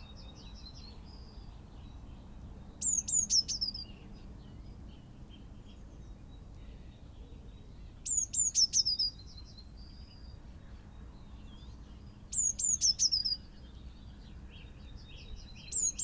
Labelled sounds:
Eurasian Blue Tit (Cyanistes caeruleus)
- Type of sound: call